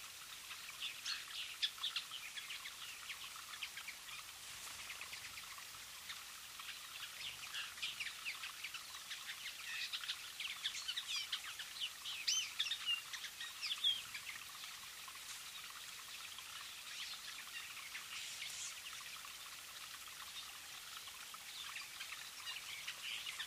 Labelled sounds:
Common Linnet (Linaria cannabina)